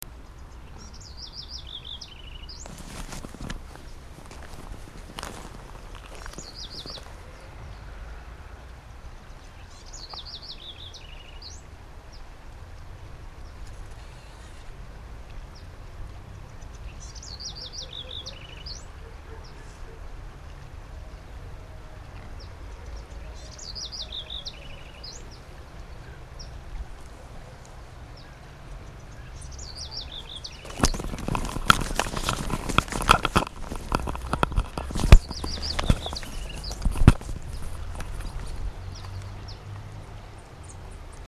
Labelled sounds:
House Wren (Troglodytes aedon)
- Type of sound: song
- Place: Urubamba, Cuzco, Peru
- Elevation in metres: 2885